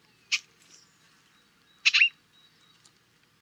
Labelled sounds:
Icterine Warbler (Hippolais icterina)
- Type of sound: call
- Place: Rogliano, Haute-Corse, Corse, France
- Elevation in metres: 0
- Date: 2023-05-07 08:00